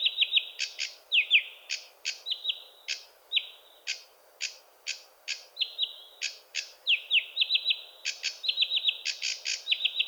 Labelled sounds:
Sedge Warbler (Acrocephalus schoenobaenus)
- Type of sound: song